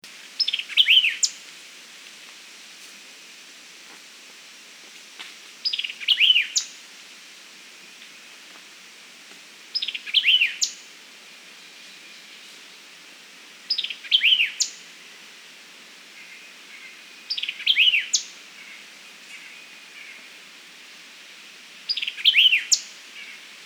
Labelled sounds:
White-eyed Vireo (Vireo griseus)
- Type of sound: call, song
- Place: Brown County State Park, Brown County, Indiana, United States
- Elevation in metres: 280
- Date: 2017-07-07 12:47
- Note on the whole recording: At 2:05 the bird switches to its complex song